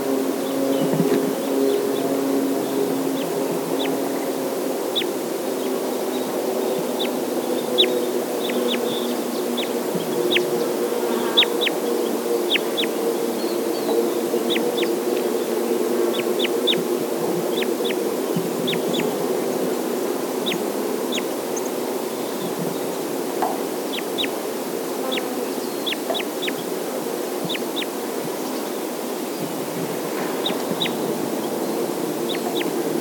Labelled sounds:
Red Crossbill (Loxia curvirostra)
- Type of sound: flight call
- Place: Blue Ridge, San Gabriel Mountains, Los Angeles County, California, United States
- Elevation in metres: 2400
- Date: 2019-07-21 12:51
- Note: Type 2 flight calls recorded at a range of about 20 meters with a Sony PCM, Sennheiser ME62, and a Telinga 22 inch parabola hand-held. The bird was in a Jeffrey pine. Edits: trimmed and normalized to -3 dB. Background noise from a passing plane is also audible